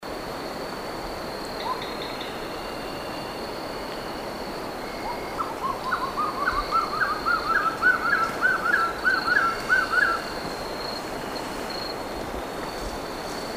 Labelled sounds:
Lyre-tailed Nightjar (Uropsalis lyra)
- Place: Manu Road, Peru
- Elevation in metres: 2000
- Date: 2008-07-30 18:00